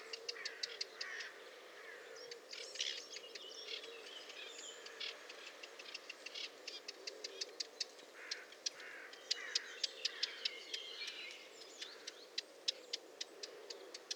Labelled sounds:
Common Grasshopper Warbler (Locustella naevia)
- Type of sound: alarm call, call, various calls
- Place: Gif-sur-Yvette, Essonne, Île-de-France, France
- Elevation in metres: 70
- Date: 2020-07-26 06:00